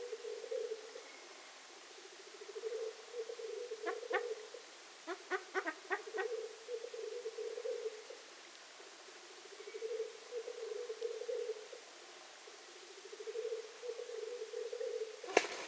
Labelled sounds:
Black Grouse (Lyrurus tetrix)